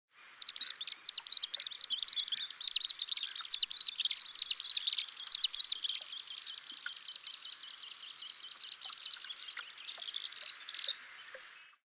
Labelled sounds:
Pied Kingfisher (Ceryle rudis)
- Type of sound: call
- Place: Serrekunda, Kanifing Municipal Council, Banjul, Gambia
- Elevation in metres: 0
- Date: 2018-06-26 18:00